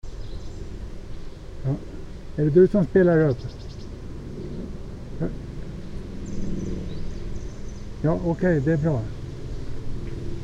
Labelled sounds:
Greenish Warbler (Phylloscopus trochiloides)
- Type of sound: song
- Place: Uppsala, Uppsala län, Sweden
- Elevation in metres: 50
- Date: 2015-07-28 16:55